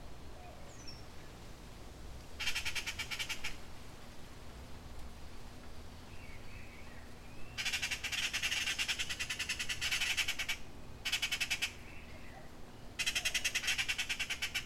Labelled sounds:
Yucatan Jay (Cyanocorax yucatanicus)
- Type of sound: call